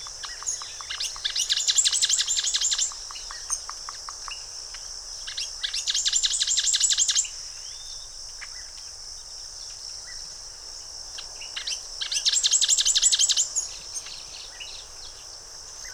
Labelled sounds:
Stripe-headed Sparrow (Peucaea ruficauda)
- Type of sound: song